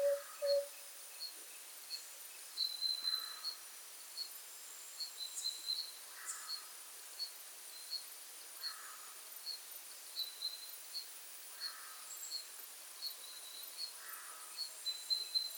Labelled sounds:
Tawny-bellied Screech Owl (Megascops watsonii)
- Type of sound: song